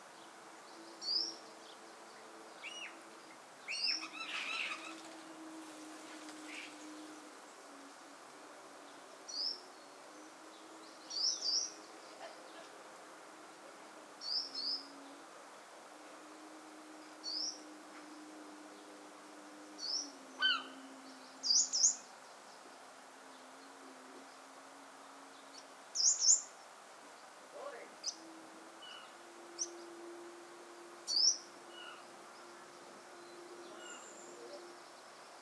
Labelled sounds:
Coal Tit (Periparus ater)
- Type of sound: call
- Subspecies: britannicus
- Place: Knott End-on-Sea, Fylde, Lancashire, England, United Kingdom
- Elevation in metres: 0
- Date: 2017-04-23 08:49